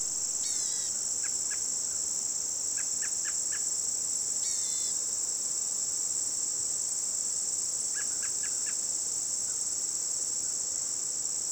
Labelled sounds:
Blue-grey Gnatcatcher (Polioptila caerulea)
- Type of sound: call
- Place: Marshall Township (near Wexford), Allegheny County, Pennsylvania, United States
- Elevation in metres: 320
- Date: 2011-08-11 09:50
- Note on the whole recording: Unmodified. State Game Land No 203